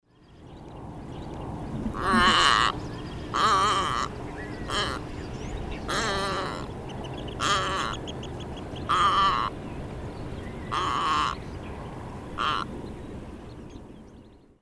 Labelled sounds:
Great Egret (Ardea alba)
- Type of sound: flight calls
- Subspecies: egretta
- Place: Guayas: Pacoa Beach, Ecuador
- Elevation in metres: 5